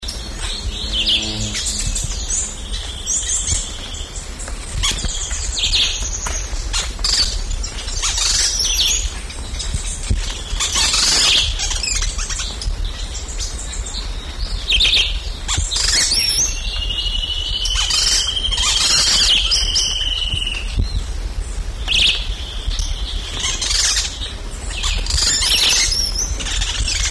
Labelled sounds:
Crested Becard (Pachyramphus validus)
- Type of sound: song
- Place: Ubatuba, SP. Folha Seca, Brazil
- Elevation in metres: 10
- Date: 1996-09-29 08:00
- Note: humid forest - courtship display with various males and females